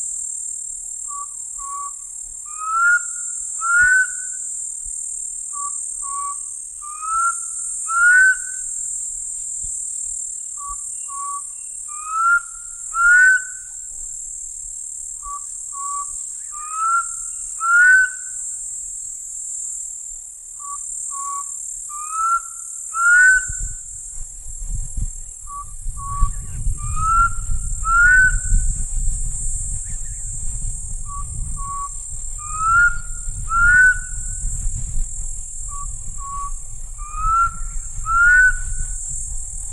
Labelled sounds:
Black Cuckoo (Cuculus clamosus)
- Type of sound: call